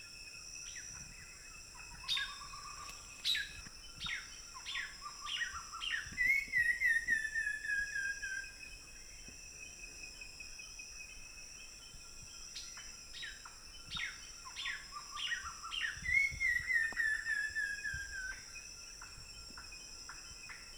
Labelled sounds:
Grey-headed Bristlebill (Bleda canicapillus)
- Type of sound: song
- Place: Gola Rainforest NP, Sierra Leone
- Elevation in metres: 280
- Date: 2023-02-03 07:14